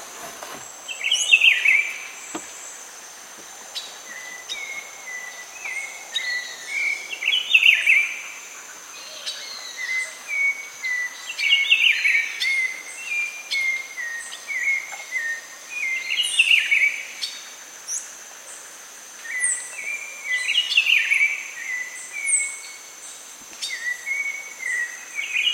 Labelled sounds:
Cocoa Thrush (Turdus fumigatus)
- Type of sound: song